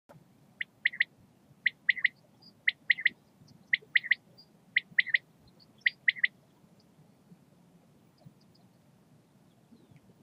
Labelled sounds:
Common Quail (Coturnix coturnix)
- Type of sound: song
- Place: Dahme-Spreewald (near Heidesee), Brandenburg, Germany
- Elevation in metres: 40
- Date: 2015-07-21 06:05